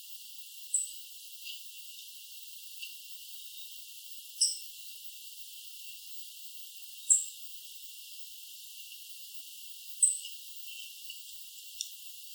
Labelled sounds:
Song Thrush (Turdus philomelos)
- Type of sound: call